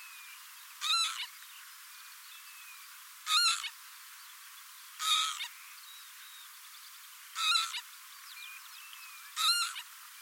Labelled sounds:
Northern Lapwing (Vanellus vanellus)